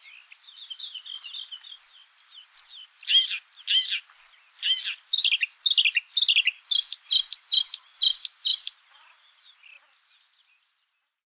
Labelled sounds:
Bluethroat (Luscinia svecica)